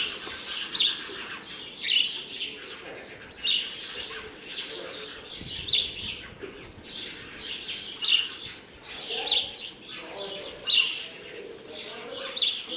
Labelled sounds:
House Sparrow (Passer domesticus)
- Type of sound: call